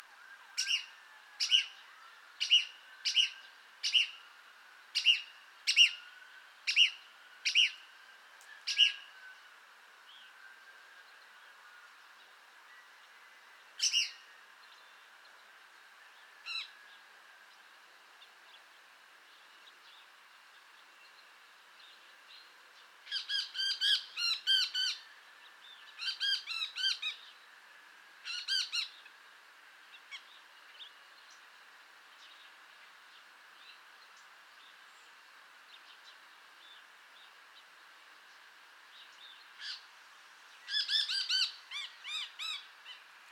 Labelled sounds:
Cassin's Kingbird (Tyrannus vociferans)
- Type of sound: call
- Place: Iztapalapa (near Ciudad de México), Ciudad de México, Mexico
- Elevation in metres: 2200
- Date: 2021-11-18 08:30
- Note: wildronics mono amplified TAscam DR05